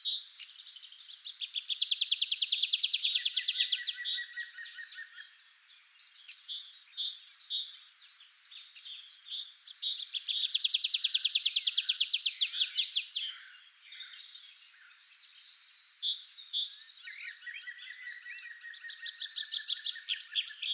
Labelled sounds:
Tree Pipit (Anthus trivialis)
- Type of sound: song